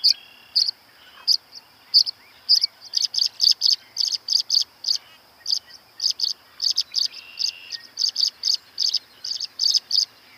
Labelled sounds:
Tree Swallow (Tachycineta bicolor)